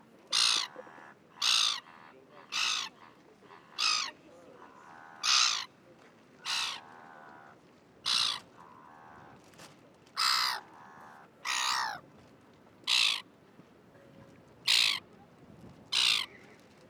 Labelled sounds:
Black-headed Gull (Chroicocephalus ridibundus)
- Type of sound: call
- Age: adult
- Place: Paris, Arrondissement de Paris, Île-de-France, France
- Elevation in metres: 50
- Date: 2019-12-09 14:30
- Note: Angry BHG attempting to chase away other gulls. Distance: ~2m Equipment: Tascam DR-100mkIII + Sennheiser ME66/K6 + Rycote Super Softie Edits: none